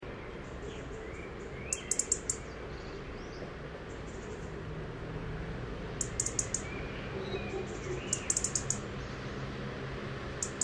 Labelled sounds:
European Robin (Erithacus rubecula)
- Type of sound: call
- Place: Bracelli 5/SALITA dell'Aquila (near Genova), Città Metropolitana di Genova, Liguria, Italy
- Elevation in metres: 120
- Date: 2024-02-28 18:30